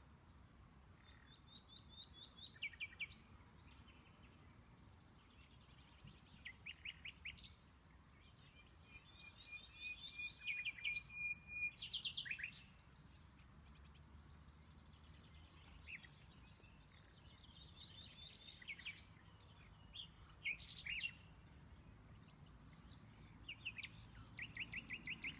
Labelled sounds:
Common Nightingale (Luscinia megarhynchos)
- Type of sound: song